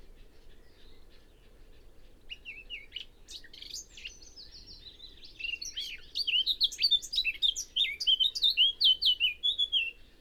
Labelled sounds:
Willow Warbler (Phylloscopus trochilus)
- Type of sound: song